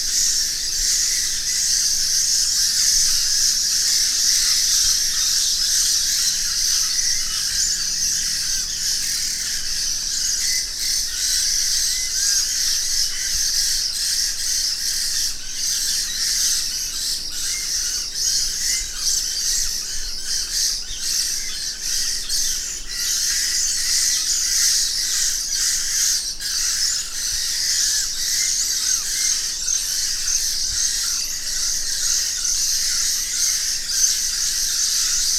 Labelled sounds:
Olive-headed Lorikeet (Trichoglossus euteles)
- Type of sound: call